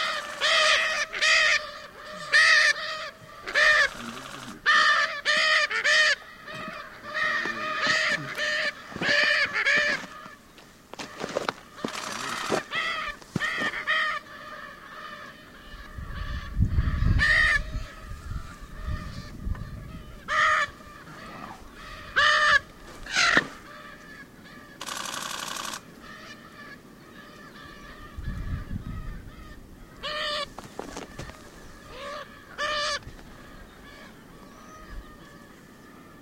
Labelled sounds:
Lear's Macaw (Anodorhynchus leari)
- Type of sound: call